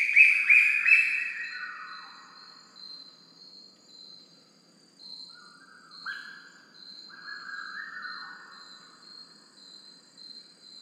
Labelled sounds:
Black-billed Koel (Eudynamys melanorhynchus)
- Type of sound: call